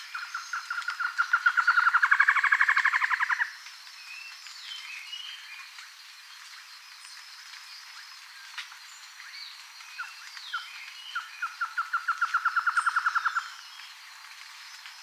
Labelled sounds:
Black-headed Trogon (Trogon melanocephalus)
- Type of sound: song
- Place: Benito Juárez, Quintana Roo, Mexico
- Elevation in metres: 20
- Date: 2016-08-15 07:30